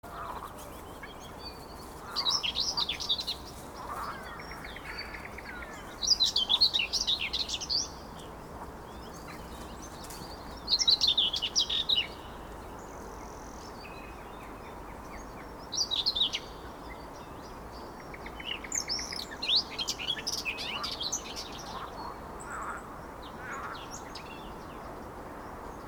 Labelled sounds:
Common Whitethroat (Curruca communis)
- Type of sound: song
- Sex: male
- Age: adult
- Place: Cheboksary, Gorod Cheboksary, Chuvashia, Russian Federation
- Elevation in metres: 150
- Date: 2020-04-21 08:00